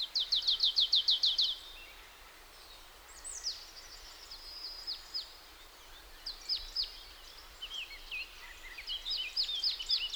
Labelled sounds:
Marsh Tit (Poecile palustris)